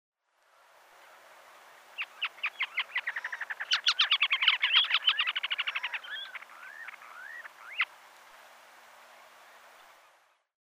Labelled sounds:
Semipalmated Plover (Charadrius semipalmatus)
- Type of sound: call
- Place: Biolab Road, Canaveral National Seashore, Brevard County, Florida, United States
- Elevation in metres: 0
- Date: 2014-06-05 13:49
- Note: Semipalmated Sandpiper calls from mix-species flock on lagoon shore